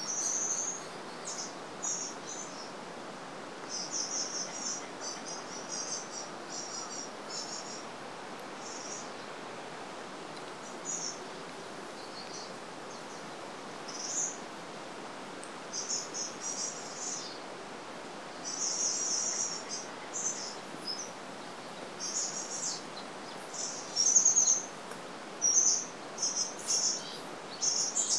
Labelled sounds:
White-bellied Erpornis (Erpornis zantholeuca)